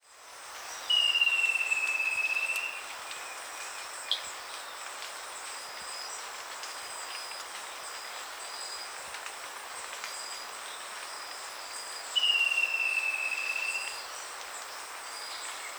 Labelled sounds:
Rufous-capped Antthrush (Formicarius colma)
- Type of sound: song
- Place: Fazenda Angelim, Ubatuba SP, Brazil
- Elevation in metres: 60
- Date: 2015-03-22 06:00
- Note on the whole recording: Tall forest in the edge of Fazenda Angelim